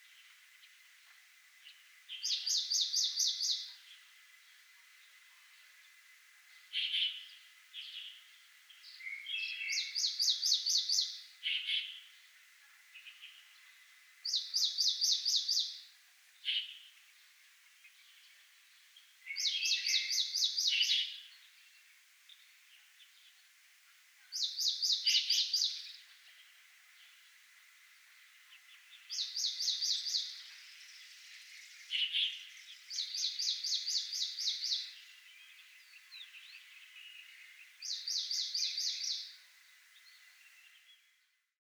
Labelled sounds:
Japanese Tit (Parus minor)
- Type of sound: song